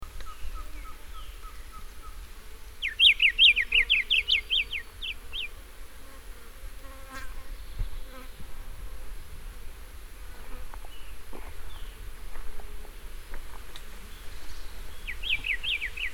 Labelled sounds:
Diademed Tanager (Stephanophorus diadematus)
- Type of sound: song
- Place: Forestal Belga (Cruce Caballero), San Pedro, Misiones, Argentina
- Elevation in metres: 420
- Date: 2019-10-13 10:00